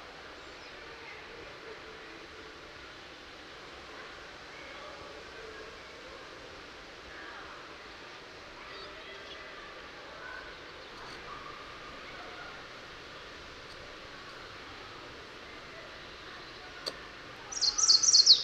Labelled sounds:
Greenish Warbler (Phylloscopus trochiloides)